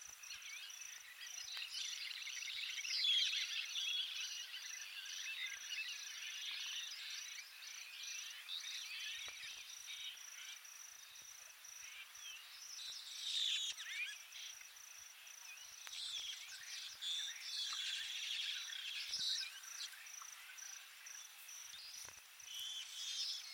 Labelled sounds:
Senegal Parrot (Poicephalus senegalus)
- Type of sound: flight call